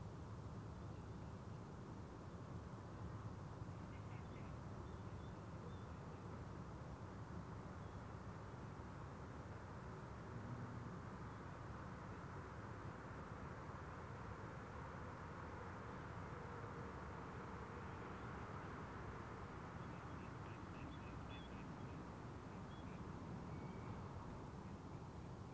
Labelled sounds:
Mallard (Anas platyrhynchos)
- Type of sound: nocturnal flight call
- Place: Kalmthout, Antwerpen, Vlaanderen, Belgium
- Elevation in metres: 20
- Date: 2020-09-05 02:00